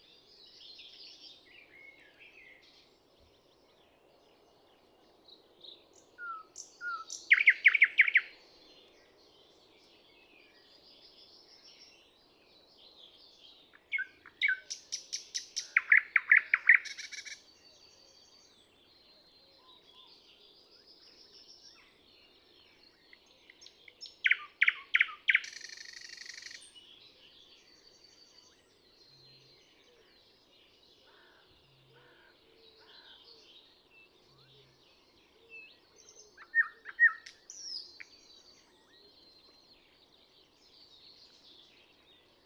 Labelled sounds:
Thrush Nightingale (Luscinia luscinia)
- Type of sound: song